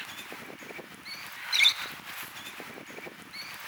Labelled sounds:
Rosy-faced Lovebird (Agapornis roseicollis)
- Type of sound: flight call
- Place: Paradise Valley, Maricopa County, Arizona, United States
- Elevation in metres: 420
- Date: 2019-04-14 10:30